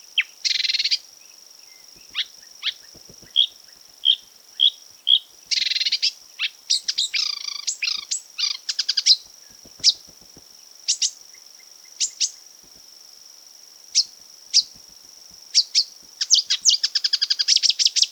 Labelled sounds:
Marsh Warbler (Acrocephalus palustris)
- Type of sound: song